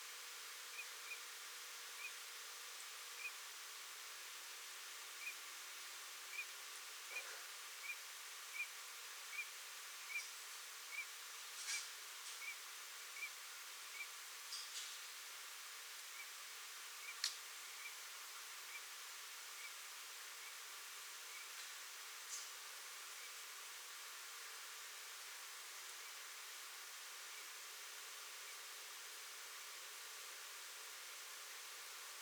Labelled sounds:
Eurasian Teal (Anas crecca)
- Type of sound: flight call
- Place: Montpellier, Hérault, Languedoc-Roussillon, France
- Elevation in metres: 50
- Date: 2020-03-18 20:49